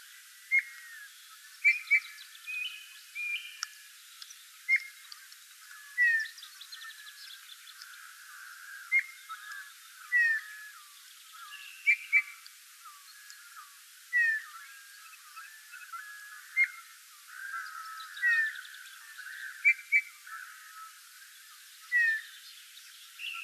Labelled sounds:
Eurasian Bullfinch (Pyrrhula pyrrhula)